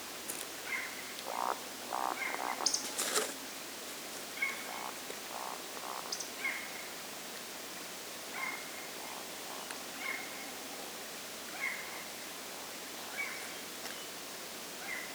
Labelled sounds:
Eurasian Woodcock (Scolopax rusticola)